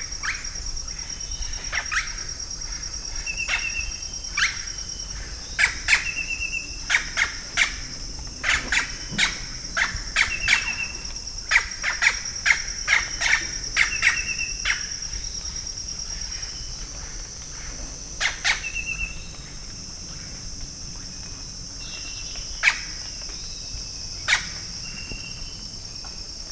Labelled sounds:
Russet-backed Oropendola (Psarocolius angustifrons)
- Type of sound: call